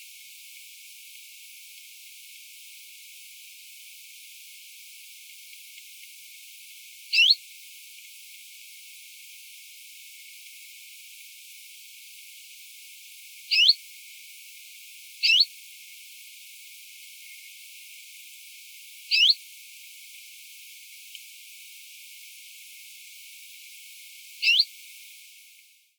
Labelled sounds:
Common Chiffchaff (Phylloscopus collybita)
- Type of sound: call